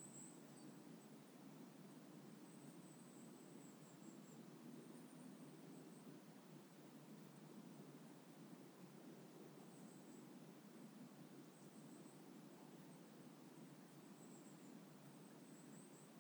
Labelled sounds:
Goldcrest (Regulus regulus)
- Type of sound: call